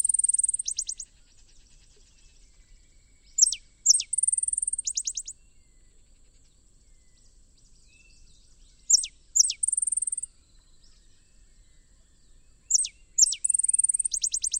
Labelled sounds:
Black-chested Sparrow (Peucaea humeralis)
- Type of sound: song